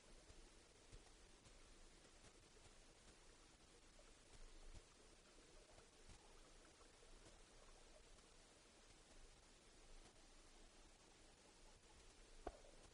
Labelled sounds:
Willow Ptarmigan (Lagopus lagopus)
- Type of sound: call